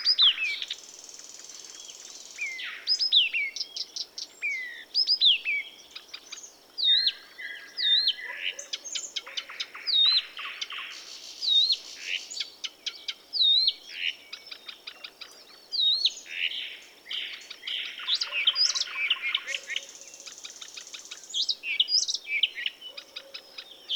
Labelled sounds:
Blyth's Reed Warbler (Acrocephalus dumetorum)